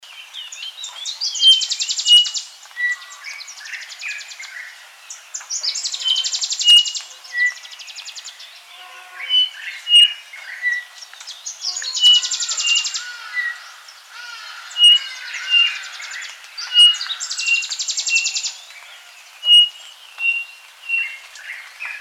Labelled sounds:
Chinspot Batis (Batis molitor)
- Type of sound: song
- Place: Spring Valley, Nairobi, Kenya
- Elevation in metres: 1700
- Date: 1998-10-02 07:00